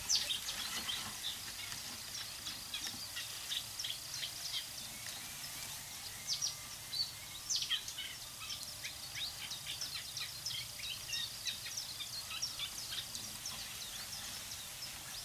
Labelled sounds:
African Reed Warbler (Acrocephalus baeticatus)
- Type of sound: song